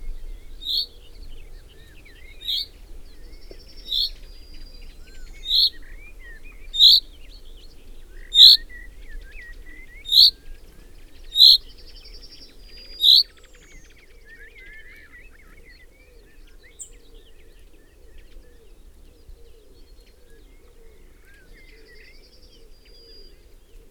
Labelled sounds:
Common Chaffinch (Fringilla coelebs)
- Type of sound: call
- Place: Ryedale District (near Helperthorpe), North Yorkshire, England, United Kingdom
- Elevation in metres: 80
- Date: 2012-06-05 05:38
- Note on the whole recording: Chaffinch call ... not filtered ... parabolic